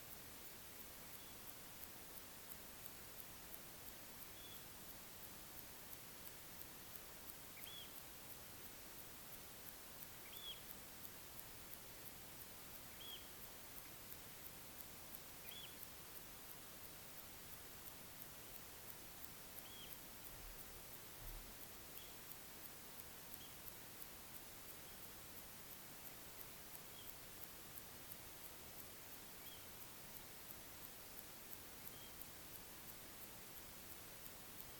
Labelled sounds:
Eurasian Oystercatcher (Haematopus ostralegus)
- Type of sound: nocturnal flight call
- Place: Cheshire St, Audlem, Cheshire, England, United Kingdom
- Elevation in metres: 70
- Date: 2020-07-03 01:54